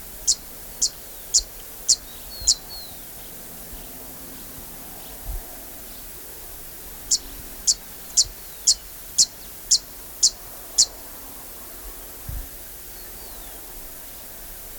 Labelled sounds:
Sparkling Violetear (Colibri coruscans)
- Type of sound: call